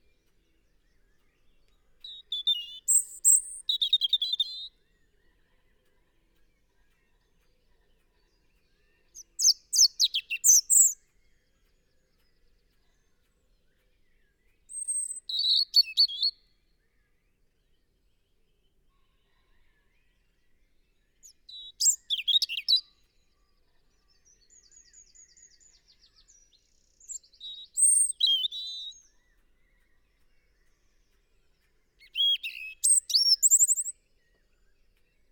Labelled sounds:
European Robin (Erithacus rubecula)
- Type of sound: song